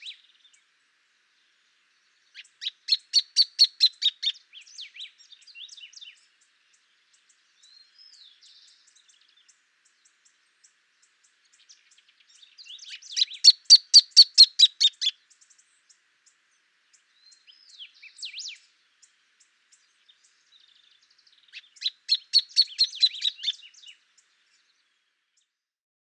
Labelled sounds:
Spot-breasted Thornbird (Phacellodomus maculipectus)
- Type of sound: song